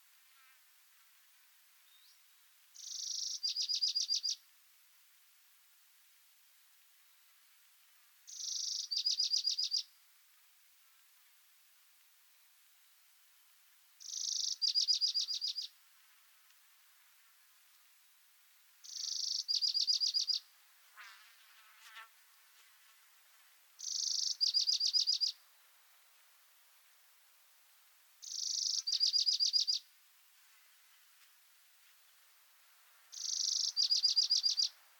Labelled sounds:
Dark-eyed Junco (Junco hyemalis)
- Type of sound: song